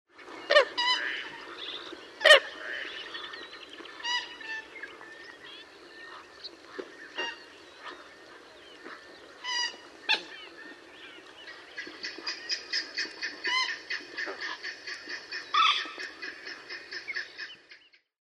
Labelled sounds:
Common Moorhen (Gallinula chloropus)
- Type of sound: call
- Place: Ladysmith area, Kwazulu-Natal, South Africa
- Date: 2014-10-27 10:00